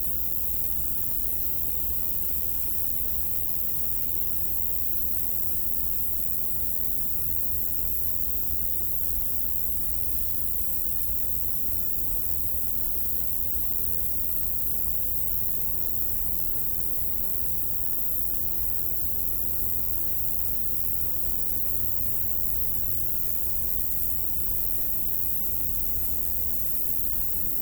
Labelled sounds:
Roesel’s Bush-cricket (Roeseliana roeselii)
- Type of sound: calling song